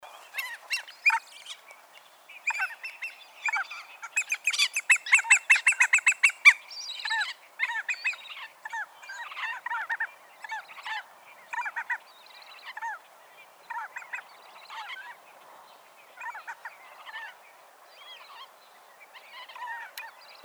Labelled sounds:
Crab-plover (Dromas ardeola)
- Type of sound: call, flight call
- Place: King Abdullah University Of Science And Technology, Jiddah, Makkah Province, Saudi Arabia
- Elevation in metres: 0
- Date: 2021-12-16 07:02
- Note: 2ad calling up to 6.5s, then immature in flight